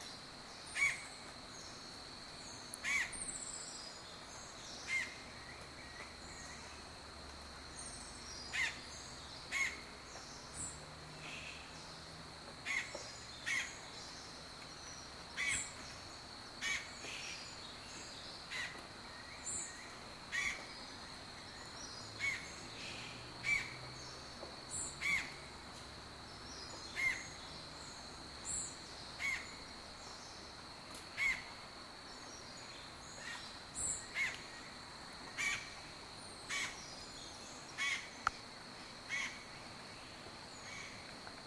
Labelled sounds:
Bushy-crested Jay (Cyanocorax melanocyaneus)
- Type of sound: call
- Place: Finca El Pilar, San Cristobal El Bajo, Sacatepequez, Guatemala
- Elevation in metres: 1600
- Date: 2010-08-26